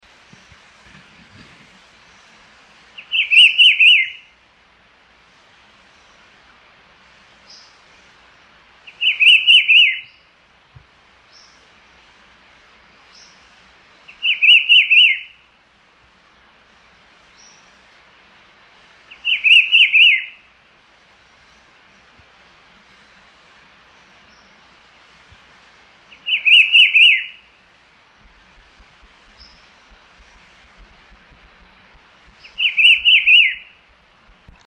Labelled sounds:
Rufous-browed Peppershrike (Cyclarhis gujanensis)
- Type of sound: song
- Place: Reserva Ecológica de Guapiaçu, RJ, Brazil
- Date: 2006-07-05 10:19
- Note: Gravação feita na trilha preta da Reserva